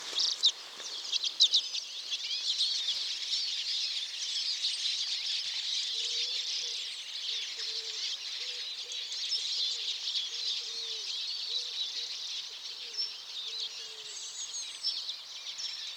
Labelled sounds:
Lesser Redpoll (Acanthis cabaret)
- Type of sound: alarm call, call, flight call, song, huge flock
- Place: Arbonne-la-Forêt, Seine-et-Marne, Île-de-France, France
- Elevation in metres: 80
- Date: 2021-01-31 08:00